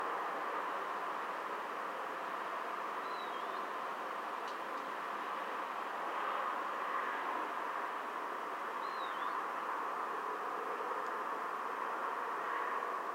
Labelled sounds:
Grey Plover (Pluvialis squatarola)
- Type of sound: call
- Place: Bredsand, Sundsvall, Västernorrlands län, Sweden
- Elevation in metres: 60
- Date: 2021-08-14 01:48
- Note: Nocmig recording. Dodotronic Hi-Sound stereo with Zoom H4n. Highpass-filter, 12 db at 1000 hz